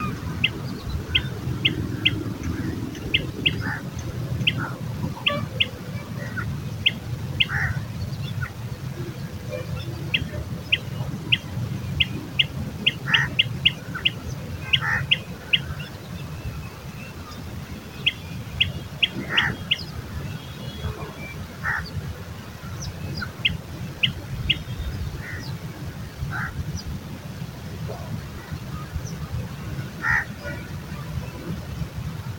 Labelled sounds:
Blue-tailed Bee-eater (Merops philippinus)
- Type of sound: call
- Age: adult
- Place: Chennai, Kanchipuram, Tamil Nadu, India
- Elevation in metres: 0
- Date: 2019-12-25 09:00
- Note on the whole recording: A bird started calling when a group of alighted near it on the powerline